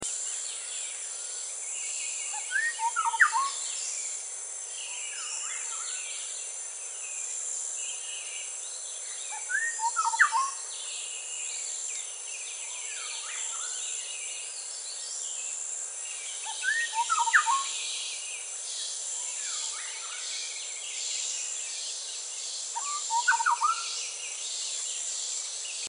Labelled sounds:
Black-bellied Wren (Pheugopedius fasciatoventris)
- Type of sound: song
- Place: Pipeline road - begin, Panama
- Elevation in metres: 50
- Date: 2011-06-29